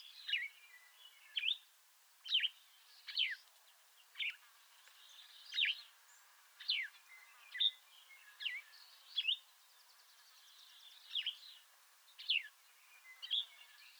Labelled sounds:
Grey Vireo (Vireo vicinior)
- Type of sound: song